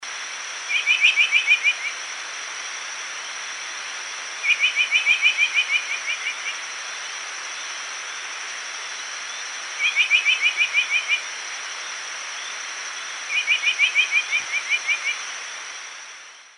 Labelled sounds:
Pale-breasted Thrush (Turdus leucomelas)
- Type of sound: call
- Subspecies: leucomelas
- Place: Casca d'Anta, Parque Nacional da Serra da Canastra, Minas Gerais, Brazil
- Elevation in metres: 900
- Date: 1998-10-23 08:10